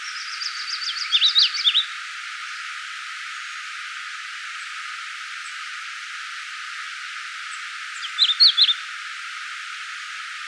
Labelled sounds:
Bianchi's Warbler (Phylloscopus valentini)
- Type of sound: song